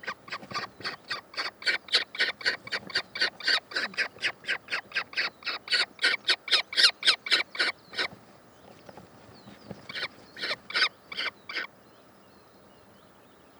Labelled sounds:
Peregrine Falcon (Falco peregrinus)
- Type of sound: begging call